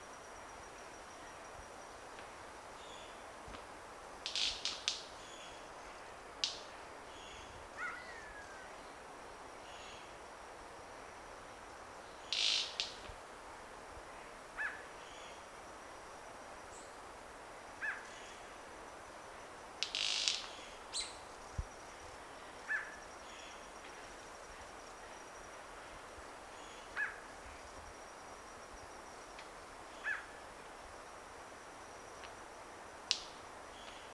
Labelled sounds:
White-bearded Manakin (Manacus manacus)
- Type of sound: mechanical sounds